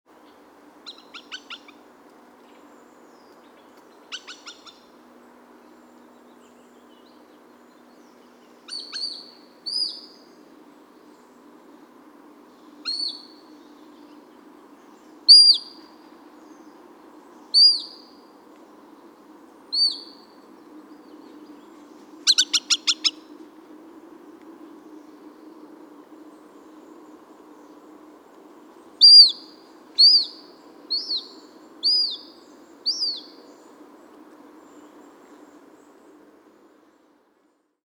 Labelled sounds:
Western Marsh Harrier (Circus aeruginosus)
- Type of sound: begging call
- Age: juvenile
- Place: Bråbacka, Örlen Tibro Västergötland, Sweden
- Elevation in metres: 110
- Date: 2014-08-09 07:45